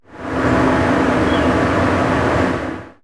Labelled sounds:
Little Ringed Plover (Charadrius dubius)
- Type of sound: flight call, nocturnal flight call
- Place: Castelnau-le-Lez, Hérault, Occitanie, France
- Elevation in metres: 40
- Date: 2020-04-03 22:30